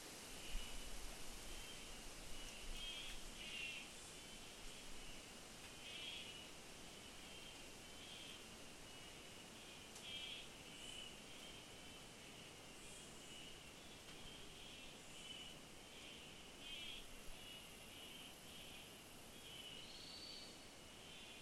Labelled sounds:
Rufous Owl (Ninox rufa)